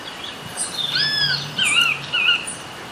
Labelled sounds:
Great Kiskadee (Pitangus sulphuratus)
- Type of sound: alarm call
- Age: adult
- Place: Maceió, Maceió, State of Alagoas, Brazil
- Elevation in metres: 60
- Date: 2022-01-08 5:28